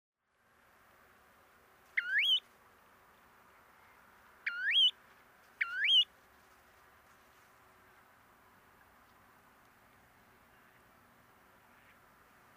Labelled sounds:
Snowy Plover (Charadrius nivosus)
- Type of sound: call
- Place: Poe Road, Salton Sea, Imperial County, California, United States
- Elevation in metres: -70
- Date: 2015-04-28 10:53
- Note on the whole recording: probably disturbed by me walking near the shore